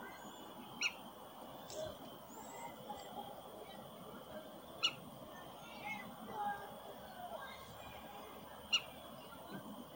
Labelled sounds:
Little Owl (Athene noctua)
- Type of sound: call
- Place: Kupina, Općina Oprisavci, Brodsko-posavska županija, Croatia
- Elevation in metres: 80
- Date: 2021-08-04 21:30